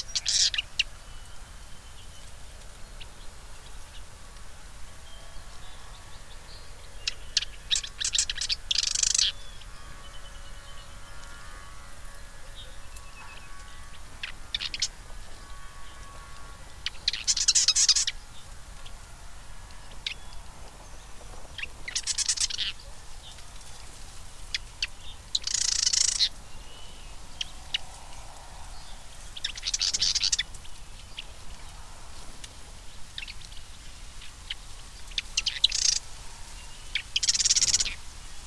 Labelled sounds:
Grass Wren (Cistothorus platensis)
- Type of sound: song